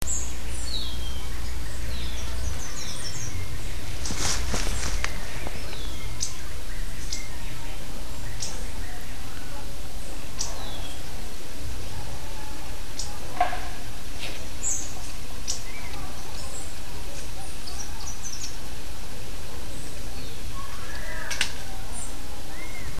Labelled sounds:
Grey-throated Warbler (Myiothlypis cinereicollis)
- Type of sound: call
- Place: Ocaña, Agua de la Virgen, Cerro de la virgen, Norte de Santander, Colombia
- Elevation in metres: 1600
- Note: Not the first species on the cut. Short 'plip' notes are B. cinereicollis